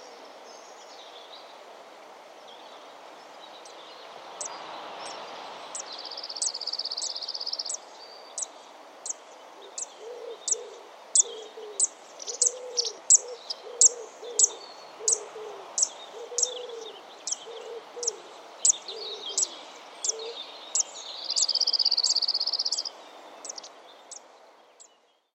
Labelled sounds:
Cirl Bunting (Emberiza cirlus)
- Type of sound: song